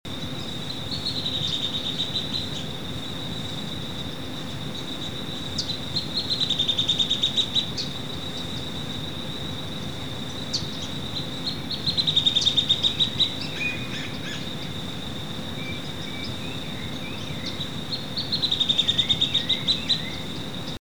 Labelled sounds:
Lesser Woodcreeper (Xiphorhynchus fuscus)
- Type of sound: song
- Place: Mogi das Cruzes, Sao Paolo State, Brazil
- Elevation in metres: 700
- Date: 2003-11-15
- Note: The species typical song is just like that, but uninterupted